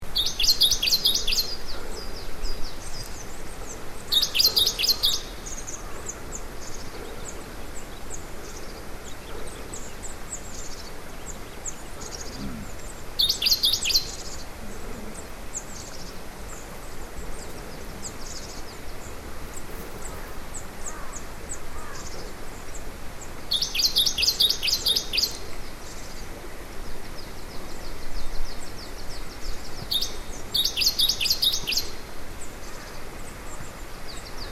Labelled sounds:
Blanford's Rosefinch (Agraphospiza rubescens)
- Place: Gazam Chu, Bhutan
- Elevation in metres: 3200
- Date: 2011-07-04 10:00